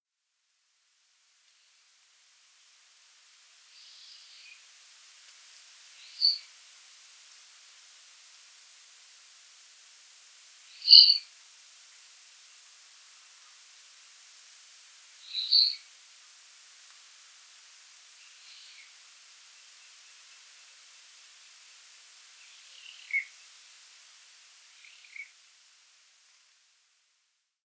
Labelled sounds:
Eurasian Spoonbill (Platalea leucorodia)
- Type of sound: flight call, nocturnal flight call
- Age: juvenile
- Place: Ida Gerhard, Netherlands
- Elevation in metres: 10
- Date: 2020-07-20 01:28